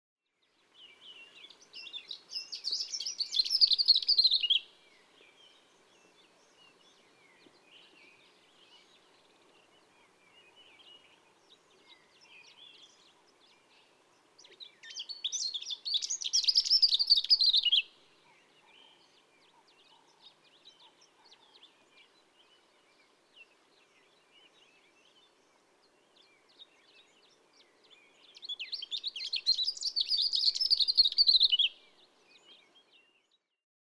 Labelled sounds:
Cape Grassbird (Sphenoeacus afer)
- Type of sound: song
- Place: Kransvleipoort, Clanwilliam, Western Cape, South Africa
- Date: 2017-09-23 07:00